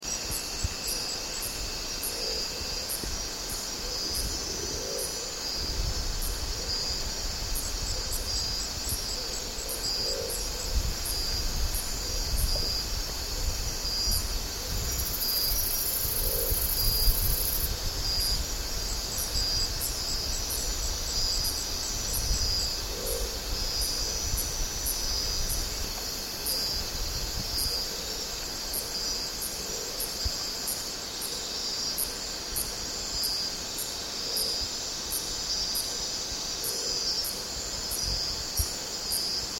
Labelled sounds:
Crested Owl (Lophostrix cristata)
- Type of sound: call
- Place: Burbayar Lodge, Nusagandi, Panama
- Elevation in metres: 400
- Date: 2009-03-29 5:30
- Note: A somewhat distant bird